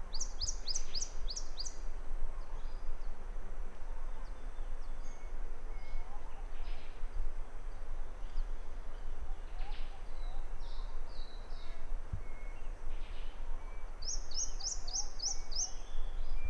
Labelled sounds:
Mistletoebird (Dicaeum hirundinaceum)
- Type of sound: song